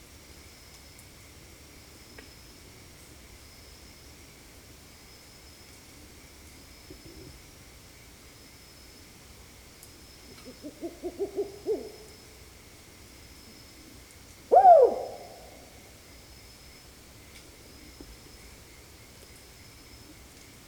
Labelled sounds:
Black-banded Owl (Strix huhula)